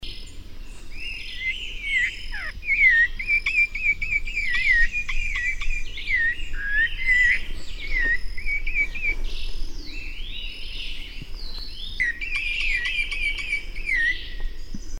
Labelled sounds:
Blue-bellied Parrot (Triclaria malachitacea)
- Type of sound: song
- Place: Parque do Zizo, Sao Paulo state, Brazil
- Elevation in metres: 700
- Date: 2006-11-06 07:59